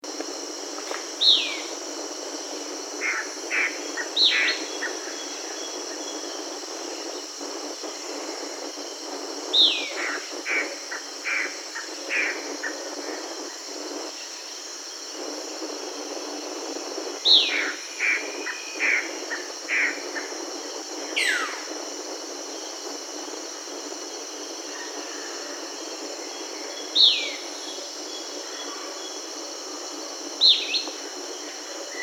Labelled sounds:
Euler's Flycatcher (Lathrotriccus euleri)
- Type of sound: call
- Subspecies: bolivianus
- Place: Carauari, State of Amazonas, Brazil
- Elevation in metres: 100
- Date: 2014-09-20 08:00